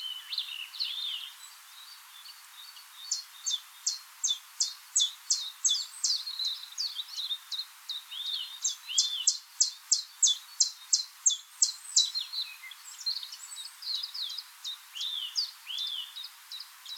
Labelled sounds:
Common Chiffchaff (Phylloscopus collybita)